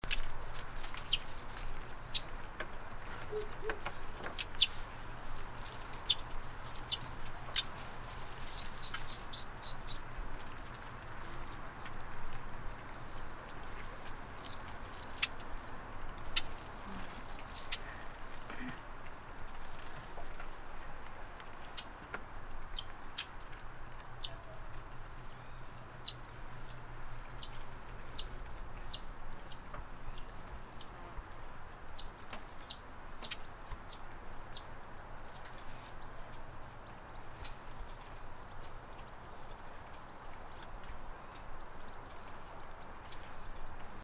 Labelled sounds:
Marsh Wren (Cistothorus palustris)
- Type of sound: call
- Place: Swan Lake, Victoria, B.C., Canada
- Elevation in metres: 50
- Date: 2012-08-26 10:30